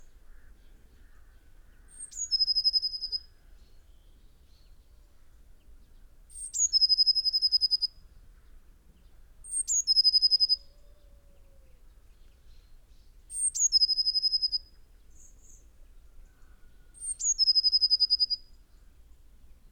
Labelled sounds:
Eurasian Blue Tit (Cyanistes caeruleus)
- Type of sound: call
- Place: Ryedale District (near West Lutton), North Yorkshire, England, United Kingdom
- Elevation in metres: 100
- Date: 2017-01-08 08:41